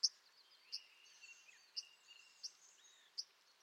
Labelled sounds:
White-throated Dipper (Cinclus cinclus)
- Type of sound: call
- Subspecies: aquaticus
- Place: Radelfingen, Aarberg, Bern, Switzerland
- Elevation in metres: 480
- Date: 2017-03-04 09:00